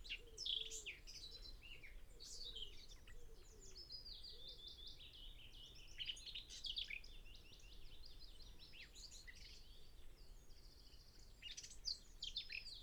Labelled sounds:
Eurasian Blackcap (Sylvia atricapilla)
- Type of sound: song